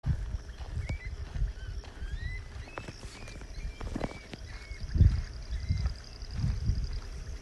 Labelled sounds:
Guira Cuckoo (Guira guira)
- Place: Magdalena, Magdalena, Provincia de Buenos Aires, Argentina
- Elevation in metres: 10
- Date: 2024-02-13 15:45